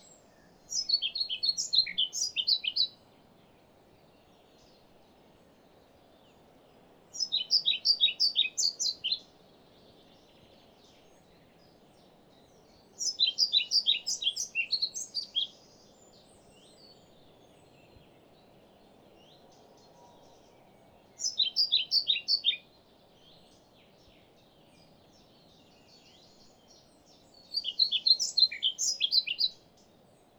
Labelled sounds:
European Pied Flycatcher (Ficedula hypoleuca)
- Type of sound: song
- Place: Landkreis Nienburg/Weser (near Binnen), Detmold, Niedersachsen, Germany
- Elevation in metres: 50
- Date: 2023-05-05 08:30